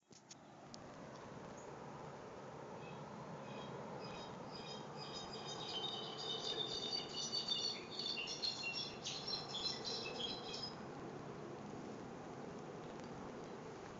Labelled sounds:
Brown-backed Solitaire (Myadestes occidentalis)
- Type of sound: song
- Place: Cerro de San Juan, Tepic, Nayarit, Mexico
- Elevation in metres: 1100
- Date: 2015-02-26 12:00